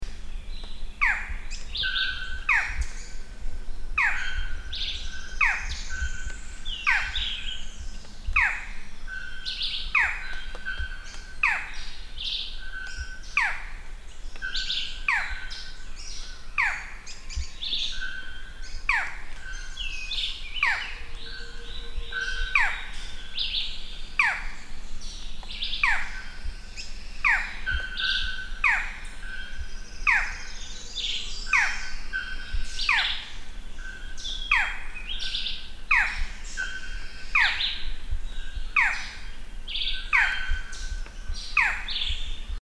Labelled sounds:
Barred Forest Falcon (Micrastur ruficollis)
- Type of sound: song
- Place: Guapiara, State of São Paulo, Brazil
- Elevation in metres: 850
- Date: 2018-10-31 18:30